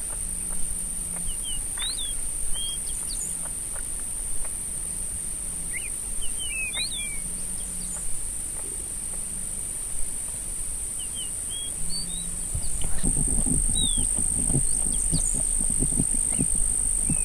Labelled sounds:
Ibera Seedeater (Sporophila digiacomoi)
- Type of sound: song